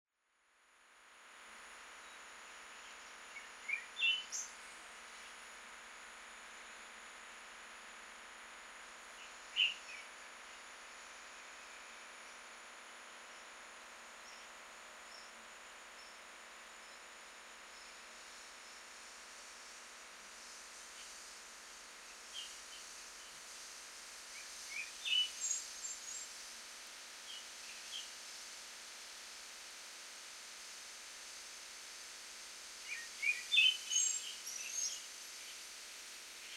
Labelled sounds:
Japanese Thrush (Turdus cardis)
- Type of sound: song
- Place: Shanghai Botanical Garden, China
- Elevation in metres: 10
- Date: 2020-06-29 17:30